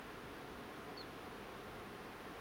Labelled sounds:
Ortolan Bunting (Emberiza hortulana)
- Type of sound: flight call
- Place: Trédrez-Locquémeau, Côtes-d'Armor, Bretagne, France
- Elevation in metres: 10
- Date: 2019-08-24 05:00